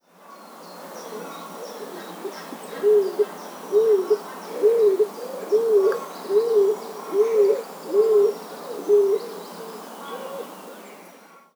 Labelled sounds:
Stock Dove (Columba oenas)
- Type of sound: song
- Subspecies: oenas
- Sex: male
- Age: adult
- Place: King's Lynn and West Norfolk District (near Bawsey), Norfolk, England, United Kingdom
- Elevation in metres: 10
- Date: 2023-04-29 10:00